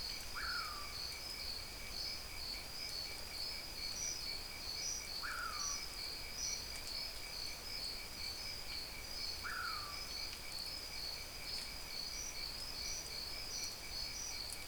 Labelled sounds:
Ocellated Poorwill (Nyctiphrynus ocellatus)
- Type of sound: song